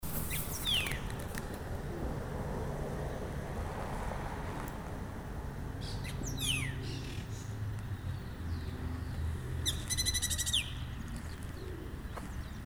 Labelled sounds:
Austral Blackbird (Curaeus curaeus)
- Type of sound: call, song
- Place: Providencia, Santiago, Región Metropolitana, Chile
- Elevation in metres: 600
- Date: 2017-09-08 10:45
- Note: It was alone at the top of a tree singing